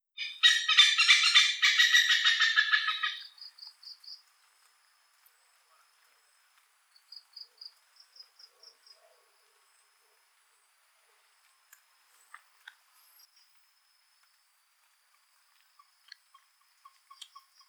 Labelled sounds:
Oriental Pied Hornbill (Anthracoceros albirostris)
- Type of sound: call
- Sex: female, male
- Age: adult
- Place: Singapore
- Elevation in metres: 0
- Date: 2023-09-09 12:03
- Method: in the hand
- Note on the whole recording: A pair of hornbills dueting. The repeated small notes are from the female. high pass filter at 500 Hz with 16dB roll-off noise reduction (19db, sensitivity 5.5)